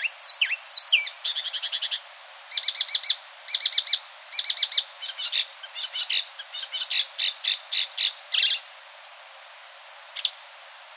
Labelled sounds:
Marsh Warbler (Acrocephalus palustris)